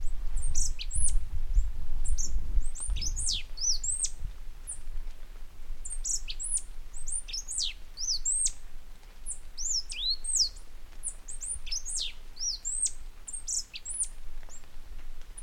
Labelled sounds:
Grey-browed Brushfinch (Arremon assimilis)
- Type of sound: call, song
- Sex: female
- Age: adult
- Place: Floresta de la sabana, Cerros de Torca, La Calera, Cundinamarca, Colombia
- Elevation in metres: 3100
- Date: 2018-07-19 07:38
- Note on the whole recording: "female bird song" in response to female playback